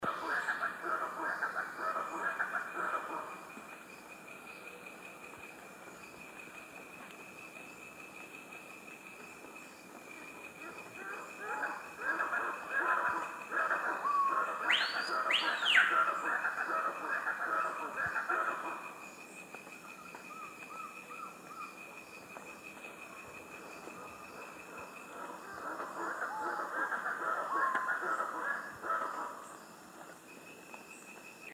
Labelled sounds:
Speckled Chachalaca (Ortalis guttata)
- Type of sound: chorus
- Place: Rio Chandless, Parque Estadual Chandless, Manoel Urbano, Acre, Brazil
- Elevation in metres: 200
- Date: 2008-02-18 7:00
- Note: DCB 604-5